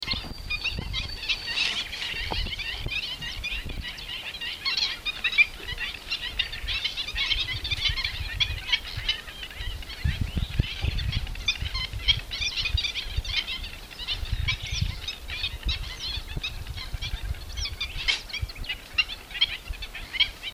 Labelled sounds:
Black-winged Stilt (Himantopus himantopus)
- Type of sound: call
- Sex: female, male
- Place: Le Teich, Gironde, Aquitaine, France
- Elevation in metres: 0
- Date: 2013-04-25 11:00
- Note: Small colony of 15-20 pairs. Several birds on the nest while some others are feeding in the surrounding. Some interactions, probably between males. Nests are close to each other. Colony established close to the shore in river delta